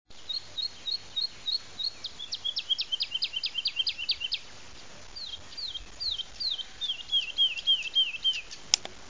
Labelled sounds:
Woodlark (Lullula arborea)
- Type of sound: song
- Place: Bačevci, Valjevo, Serbia
- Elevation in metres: 600
- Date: 2006-06-03